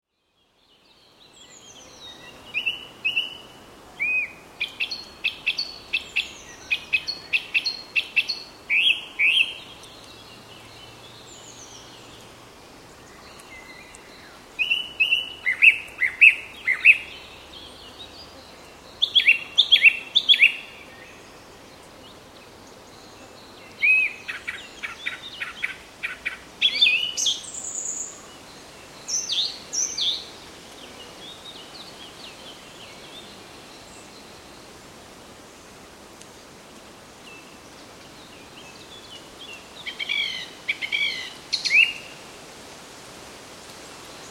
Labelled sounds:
Song Thrush (Turdus philomelos)
- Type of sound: song
- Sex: male
- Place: Sopron, Sopron–Fertődi, Gyõr-Moson-Sopron, Hungary
- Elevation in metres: 260
- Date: 2013-05-09 16:10